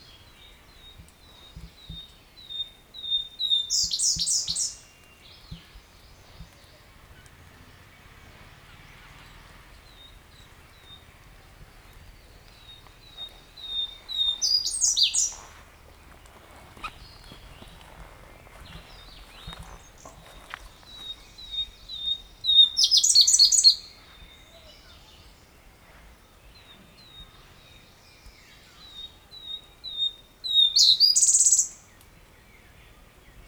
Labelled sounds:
Indian Blue Robin (Larvivora brunnea)
- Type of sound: song
- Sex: male
- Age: adult
- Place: Shimla (near Sarahan), Shimla Division, Himachal Pradesh, India
- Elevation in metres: 2300
- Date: 2023-05-30 17:30